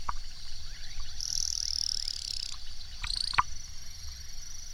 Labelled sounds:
Sickle-winged Nightjar (Eleothreptus anomalus)
- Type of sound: song
- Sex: male
- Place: Reserva Natural Rincón de Santa María. Ituzaingó, Corrientes, Argentina
- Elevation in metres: 90
- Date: 2014-11-18 20:30